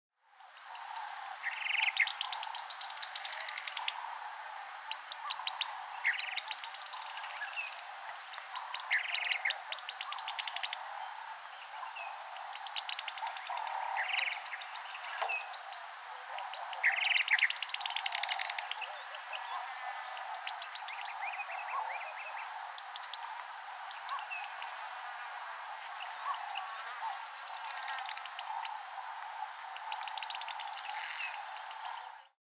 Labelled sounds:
Groundscraper Thrush (Turdus litsitsirupa)
- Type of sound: call, song
- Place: Omaruru area west, Namibia
- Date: 2016-11-11 8:30